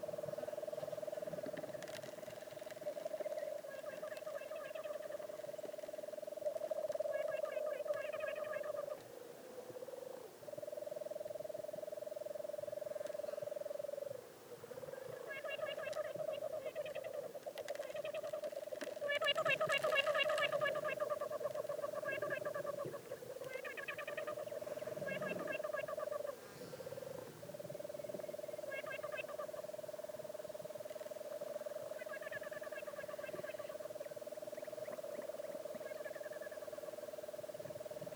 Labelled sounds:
Lesser Nighthawk (Chordeiles acutipennis)